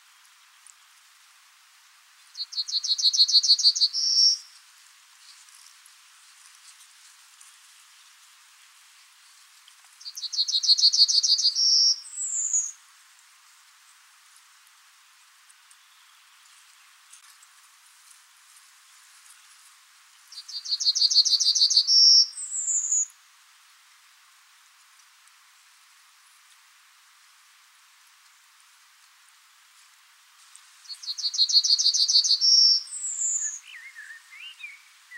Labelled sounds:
Yellowhammer (Emberiza citrinella)
- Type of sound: song